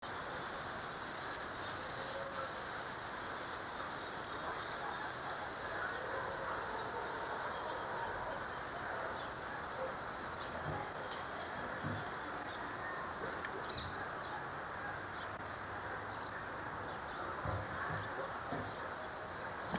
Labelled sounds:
Black Jacobin (Florisuga fusca)
- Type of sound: call
- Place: 07017 Praia do Laranjal - Pelotas, Rio Grande do Sul, Brazil
- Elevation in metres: 0
- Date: 2008-07-20 14:50